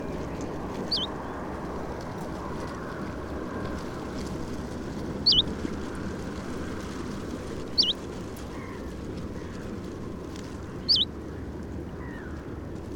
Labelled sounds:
Common Chiffchaff (Phylloscopus collybita)
- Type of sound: call
- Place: Qizilagac, "Little Kizil-Agach", Azerbaijan
- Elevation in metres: -25
- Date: 2012-03-19 13:40
- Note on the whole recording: Calling from roadside bushes. A migrating bird, several Chiffchaffs observed in the area that day. Unfiltered recording with background noise